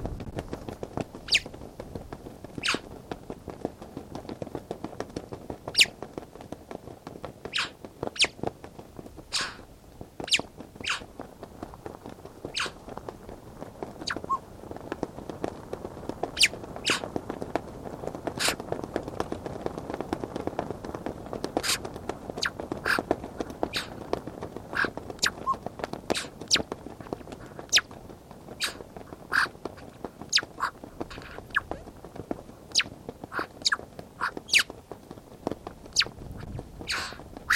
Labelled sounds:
Alpine Chough (Pyrrhocorax graculus)
- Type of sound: song